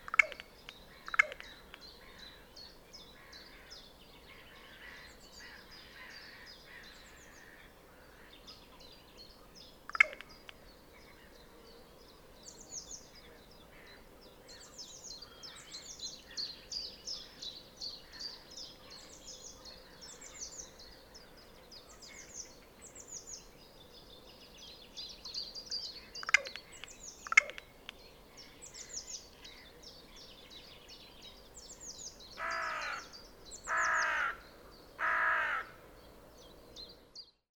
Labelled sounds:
Carrion Crow (Corvus corone)
- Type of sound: song